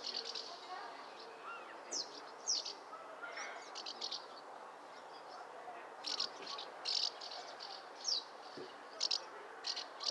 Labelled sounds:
Common House Martin (Delichon urbicum)
- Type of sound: flight call